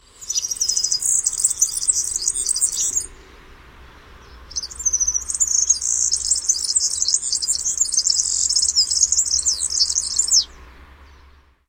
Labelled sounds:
European Serin (Serinus serinus)
- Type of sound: song
- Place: Corte, Corsica, France
- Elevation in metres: 550
- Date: 2011-04-01 07:00